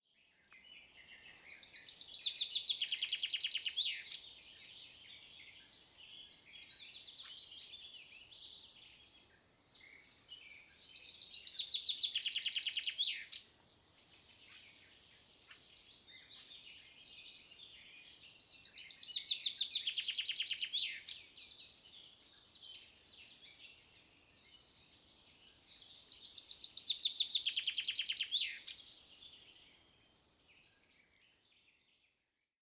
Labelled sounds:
Common Chaffinch (Fringilla coelebs)
- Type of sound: song
- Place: Viikki-Vanhankaupunginlahti, Helsinki, Uusimaa, Finland
- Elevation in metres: 0
- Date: 2019-06-08 8:35